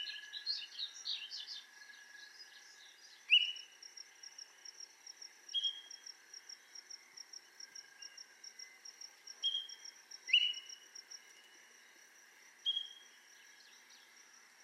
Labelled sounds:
Streak-backed Oriole (Icterus pustulatus)
- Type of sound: dawn song